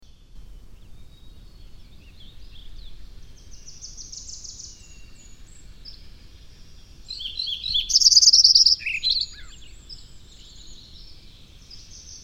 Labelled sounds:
Lincoln's Sparrow (Melospiza lincolnii)
- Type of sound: song
- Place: Bear Trap Meadow, Sierra County, California, United States
- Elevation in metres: 2100
- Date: 2014-06-09 07:47
- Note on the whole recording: Different bird from recording at 0735